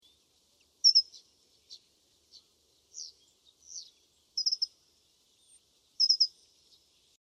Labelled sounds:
Dunnock (Prunella modularis)
- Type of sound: call
- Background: (Achtergrond: Spreeuw)
- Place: Heist, West-Vlaanderen, Belgium
- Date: 2007-10-20 10:00